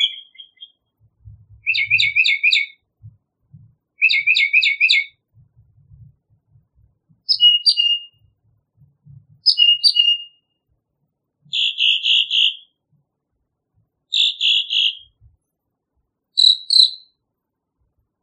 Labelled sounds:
Northern Mockingbird (Mimus polyglottos)
- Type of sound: call